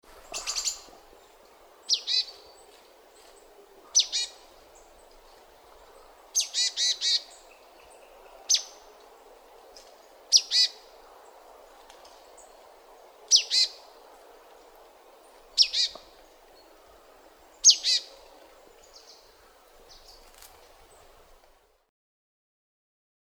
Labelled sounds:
Marsh Tit (Poecile palustris)
- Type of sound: call
- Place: Gmina Iłowo-Osada (near Iłowo-Osada), Działdowo County, Warmian-Masurian Voivodeship, Poland
- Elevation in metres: 160
- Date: 2016-12-16 11:00